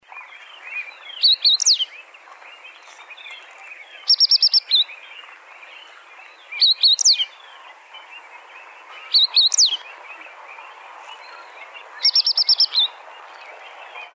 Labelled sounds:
African Pied Wagtail (Motacilla aguimp)
- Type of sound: song
- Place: Murchison Falls National Park (near Sambiya Village), Masindi, Western Region, Uganda
- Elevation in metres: 600
- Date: 2015-03-11 06:41
- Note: Habitat: shrubland, river